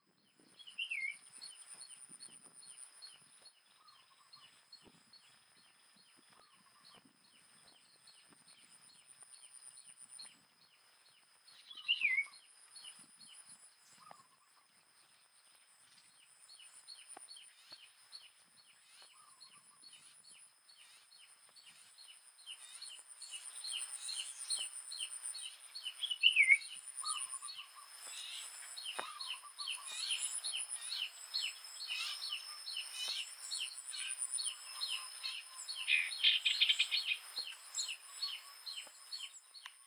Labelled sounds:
Common Iora (Aegithina tiphia)
- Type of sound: call, song
- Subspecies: cambodiana
- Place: Ban Nong Vieng, Champasak, Laos
- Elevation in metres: 100
- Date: 2020-08-23 07:30